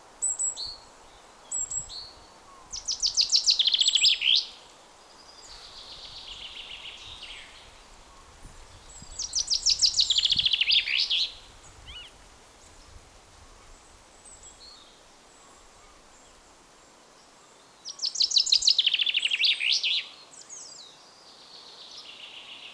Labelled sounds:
Common Chaffinch (Fringilla coelebs)
- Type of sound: song
- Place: Västerport, Karlshamn, Blekinge län, Sweden
- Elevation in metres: 20
- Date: 2024-04-01 08:45